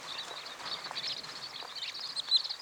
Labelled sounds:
Red-necked Stint (Calidris ruficollis)
- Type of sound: flight call
- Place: Ögiy, Ulziit, Arkhangai, Mongolia
- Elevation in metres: 1300
- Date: 2022-09-09 08:00